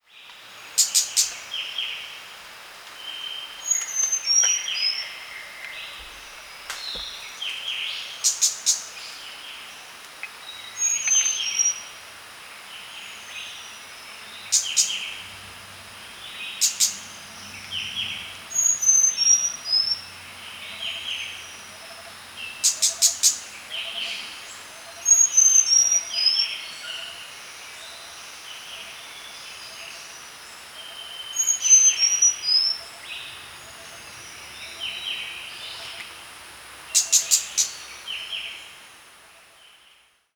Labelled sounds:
Rufous-browed Flycatcher (Anthipes solitaris)
- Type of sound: call, song
- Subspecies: malayana
- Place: Golfcourse area. Fraser's Hill (Bukit Fraser), Pahang, Malaysia
- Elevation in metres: 1300
- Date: 2017-01-19 16:18
- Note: Possibly the same individual as XC351812